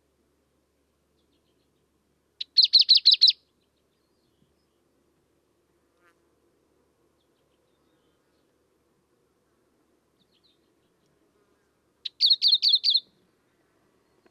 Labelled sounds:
Sulphur-bellied Warbler (Phylloscopus griseolus)
- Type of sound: song